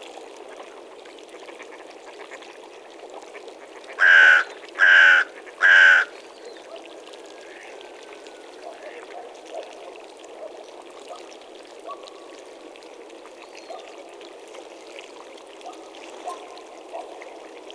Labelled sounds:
Hooded Crow (Corvus cornix)
- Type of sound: call